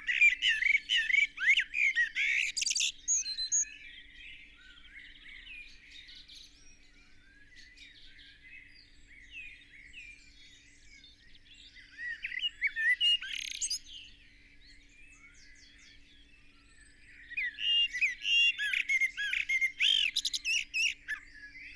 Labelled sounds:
Common Blackbird (Turdus merula)
- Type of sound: song